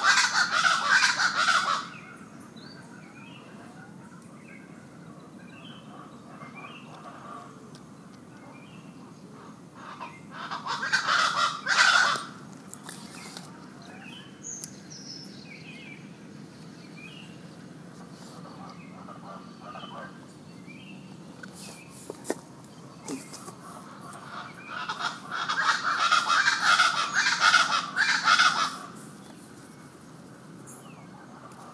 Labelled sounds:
Speckled Chachalaca (Ortalis guttata)
- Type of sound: song